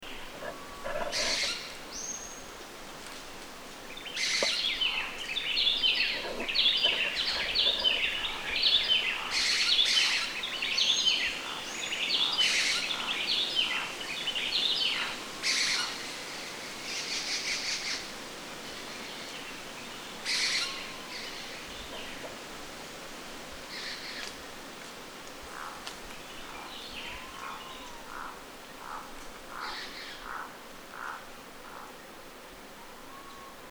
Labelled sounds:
Black-throated Jay (Cyanolyca pumilo)
- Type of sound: call
- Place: track to peak nr Quetzal camp, El Triunfo, Mexico
- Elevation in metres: 2200
- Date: 2015-03-14 09:01
- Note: One of same birds in flock with XC256315